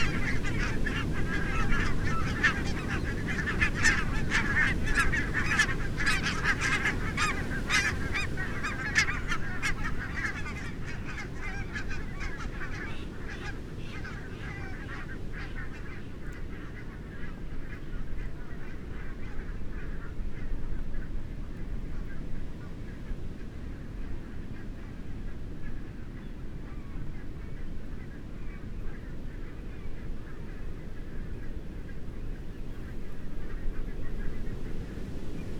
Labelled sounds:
Pink-footed Goose (Anser brachyrhynchus)